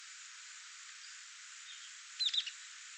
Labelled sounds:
Mouse-colored Tyrannulet (Phaeomyias murina)
- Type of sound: call
- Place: Reserva Natural La Montaña del Ocaso, Quimbaya, Quindío, Colombia
- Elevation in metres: 1000
- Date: 2010-04-24 08:30
- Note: Ref: OCA118. 50% Confidence